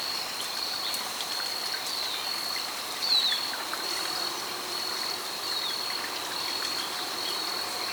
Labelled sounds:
Eurasian Siskin (Spinus spinus)
- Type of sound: call
- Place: Santiago (near Tavira), Tavira, Faro, Portugal
- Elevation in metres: 10
- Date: 2019-02-07 17:11